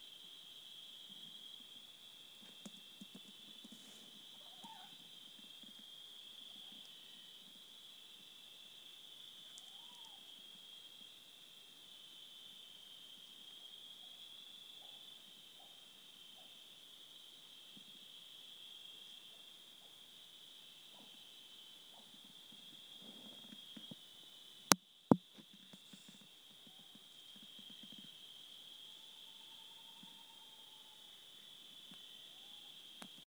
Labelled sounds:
Mottled Owl (Strix virgata)
- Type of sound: call